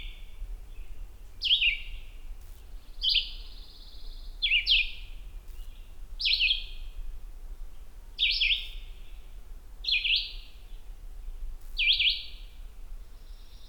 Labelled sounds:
Red-eyed Vireo (Vireo olivaceus)
- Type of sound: song